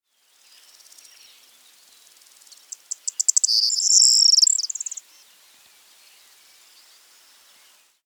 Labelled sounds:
Corn Bunting (Emberiza calandra)
- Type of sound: song
- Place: Monroy, Spain
- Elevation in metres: 440
- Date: 2015-05-03 14:00